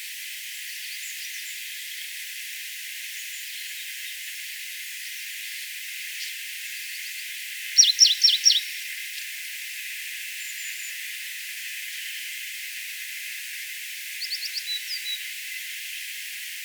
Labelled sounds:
Dusky Warbler (Phylloscopus fuscatus)
- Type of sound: song